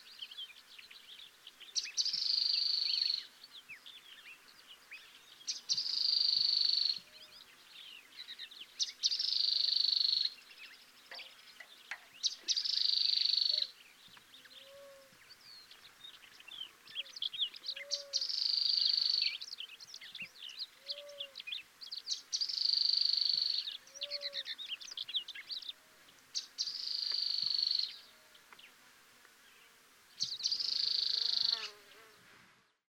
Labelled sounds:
Namaqua Warbler (Phragmacia substriata)
- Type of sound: song